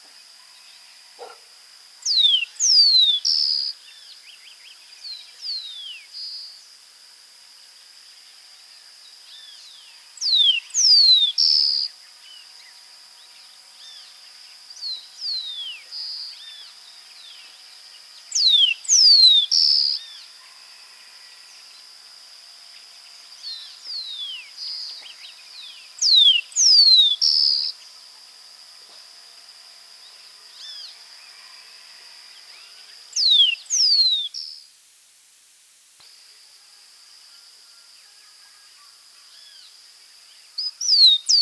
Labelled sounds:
Rufous-collared Sparrow (Zonotrichia capensis)
- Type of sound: song
- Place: Alto Bonito, Cañón del río Barbas, Vereda Cruces, Filandia, Quindío, Colombia
- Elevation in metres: 1850
- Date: 2008-01-15 16:20
- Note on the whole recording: ID accurancy: 100%. Habitat: Pasture with dispersed trees. Code: OHM021B_0222 Zonotrichia capensis. Equipment: Marantz PMD 222 with Sennheiser ME 66, TDK 60 SA-II